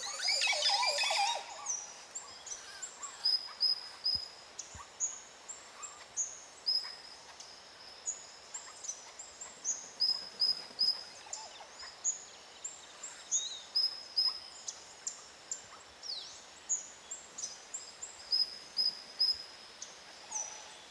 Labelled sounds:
Scaly-breasted Hummingbird (Phaeochroa cuvierii)